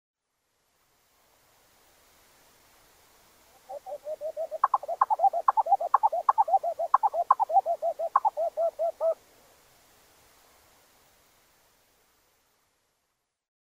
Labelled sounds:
Least Seedsnipe (Thinocorus rumicivorus)
- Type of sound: song
- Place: Estancia 25 de Mayo (La Seccion), El Calafate, Santa Cruz, Argentina
- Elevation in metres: 25